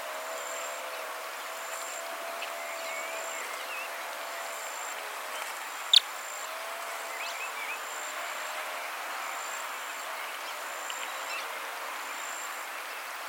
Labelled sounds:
New Zealand Plover (Charadrius obscurus)